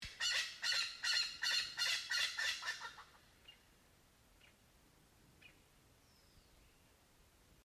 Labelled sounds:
Djibouti Spurfowl (Pternistis ochropectus)
- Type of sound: call, song
- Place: Dittilou, Randa, Tadjourah, Djibouti
- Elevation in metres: 850
- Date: 2018-11-06 07:30